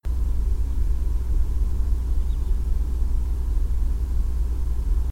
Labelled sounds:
Wood Sandpiper (Tringa glareola)
- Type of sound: nocturnal flight call
- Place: Great Britain, North Yorkshire, England, United Kingdom
- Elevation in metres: 30
- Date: 2020-05-14 00:30